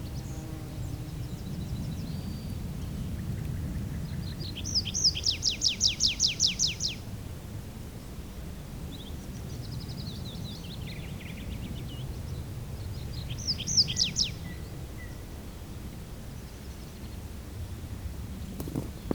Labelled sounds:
Tree Pipit (Anthus trivialis)
- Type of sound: song